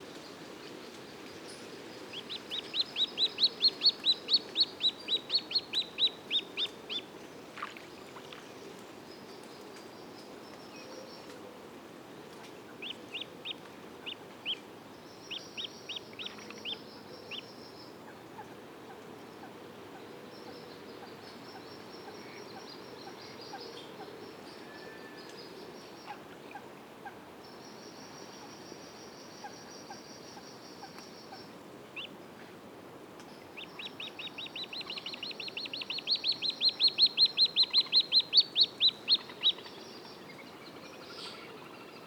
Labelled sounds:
Little Grebe (Tachybaptus ruficollis)
- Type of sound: begging call
- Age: juvenile
- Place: near Capheaton, Northumberland, England, United Kingdom
- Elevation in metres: 190
- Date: 1994-09-04 06:30
- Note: HPF 100Hz for wind in trees